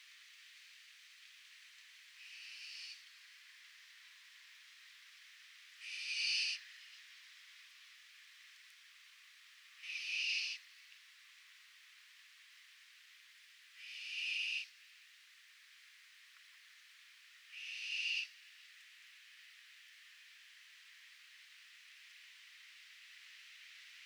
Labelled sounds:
Western Barn Owl (Tyto alba)